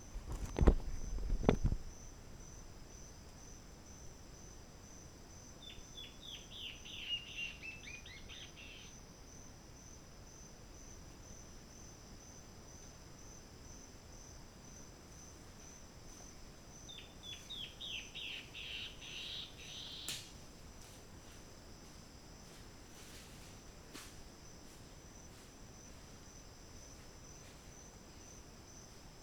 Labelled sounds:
Peruvian Warbling Antbird (Hypocnemis peruviana)
- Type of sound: song